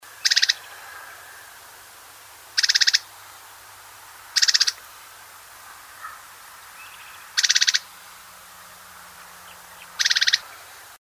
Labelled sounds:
Spix's Spinetail (Synallaxis spixi)
- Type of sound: call
- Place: Ibicoara, Chapada Diamantina, Bahia, Brazil
- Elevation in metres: 550
- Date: 2011-08-12